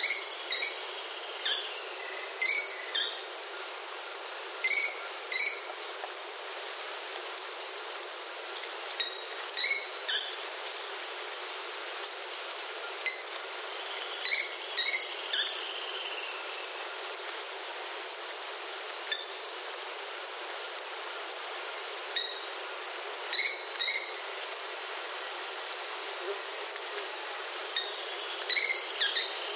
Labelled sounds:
White-bellied Tody-Tyrant (Hemitriccus griseipectus)
- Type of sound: call